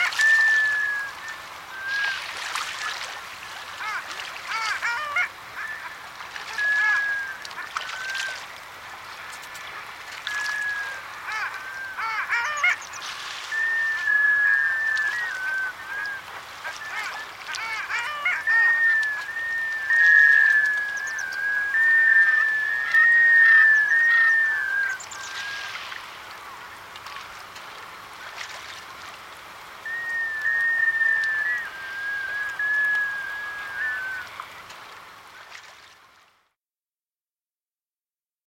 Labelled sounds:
Black Scoter (Melanitta americana)
- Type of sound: display calls of males